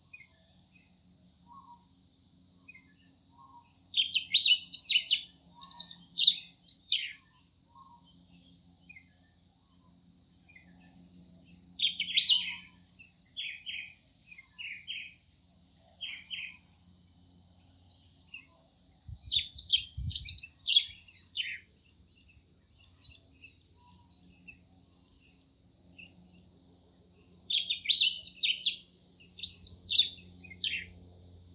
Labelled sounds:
Lemon-bellied Flyrobin (Microeca flavigaster)
- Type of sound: song